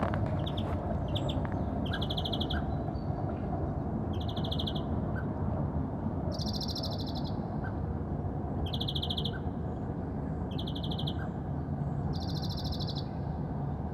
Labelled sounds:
European Greenfinch (Chloris chloris)
- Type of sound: song
- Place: Mykolaiv, Mykolaivs'kyi district, L'vivs'ka oblast, Ukraine
- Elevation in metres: 280
- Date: 2023-07-12 05:30